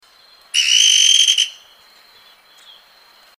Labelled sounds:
Scale-crested Pygmy Tyrant (Lophotriccus pileatus)
- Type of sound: call
- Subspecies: santaeluciae
- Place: La Azulita, Mérida, Venezuela
- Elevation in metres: 1500
- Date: 2009-02-06